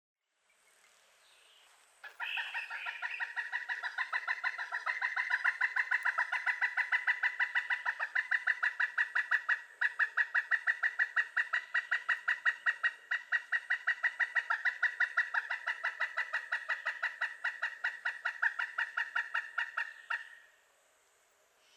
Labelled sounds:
Pileated Woodpecker (Dryocopus pileatus)
- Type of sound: call
- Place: Three Lakes WMA, near Lake Marian, Osceola County, Florida, United States
- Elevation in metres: 20
- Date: 2014-04-22 12:17
- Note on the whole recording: it seemed agitated by my presence, it got louder as I got closer, it quit calling when I left, perhaps it had a nest in the tree it was calling from